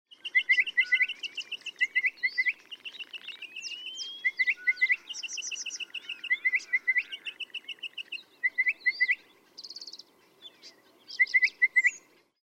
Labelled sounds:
Bokmakierie (Telophorus zeylonus)